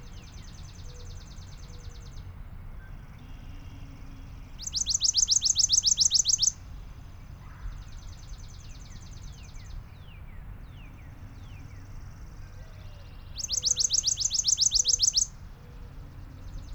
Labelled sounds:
Chipping Sparrow (Spizella passerina)
- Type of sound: song
- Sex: male
- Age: adult
- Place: Lake Arrowhead, Page County, Virginia, United States
- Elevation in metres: 340
- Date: 2024-03-28 08:11